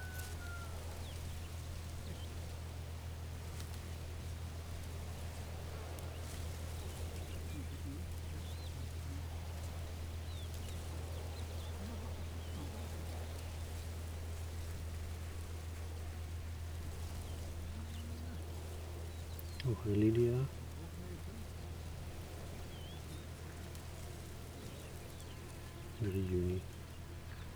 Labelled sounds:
Aegean Match Grasshopper (Ochrilidia pruinosa)
- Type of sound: calling song